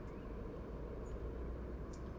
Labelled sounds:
European Robin (Erithacus rubecula)
- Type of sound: nocturnal flight call
- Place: Kreisfreie Stadt Augsburg (near Augsburg), Schwaben, Bayern, Germany
- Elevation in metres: 480
- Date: 2024-04-05 04:47